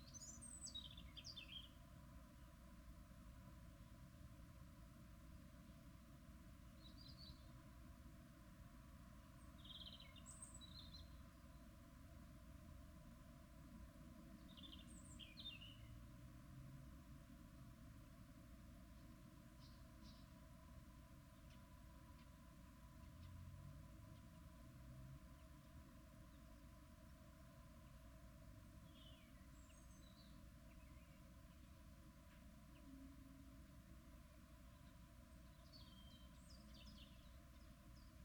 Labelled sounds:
Song Thrush (Turdus philomelos)